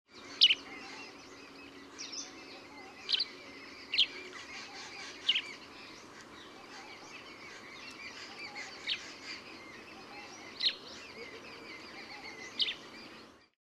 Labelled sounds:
Yellow-throated Sparrow (Gymnoris xanthocollis)
- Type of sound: call
- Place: Keoladeo National Park, Bharatpur, Rajasthan, India
- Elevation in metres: 170
- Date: 2019-02-19 08:15